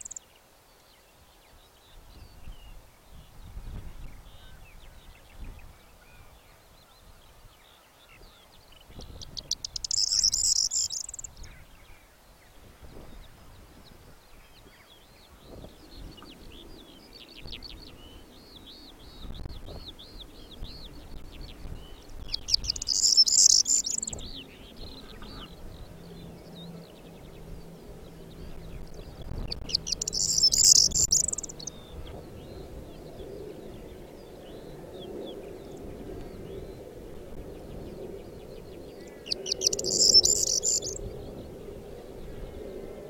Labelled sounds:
Corn Bunting (Emberiza calandra)
- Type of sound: song